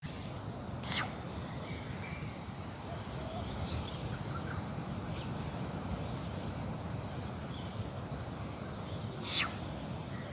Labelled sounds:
Pheasant Coucal (Centropus phasianinus)
- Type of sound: alarm call
- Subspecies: melanurus
- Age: adult
- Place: Moth Block (Casuarina Coastal Reserve Land Care Group) (near Tiwi), Darwin Municipality, Northern Territory, Australia
- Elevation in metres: 10
- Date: 2021-10-07 07:54
- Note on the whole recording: raspy harsh calls